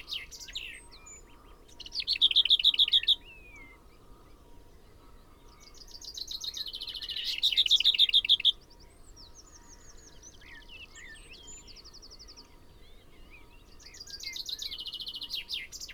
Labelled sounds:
Lesser Whitethroat (Curruca curruca)
- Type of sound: song